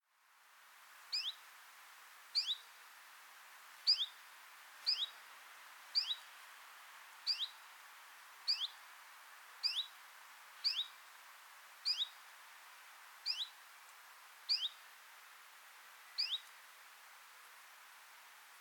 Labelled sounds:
Common Chiffchaff (Phylloscopus collybita)
- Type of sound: call
- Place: Tychy Filaretów (near Tychy), Tychy, śląskie, Poland
- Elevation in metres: 260
- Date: 2019-09-05 14:20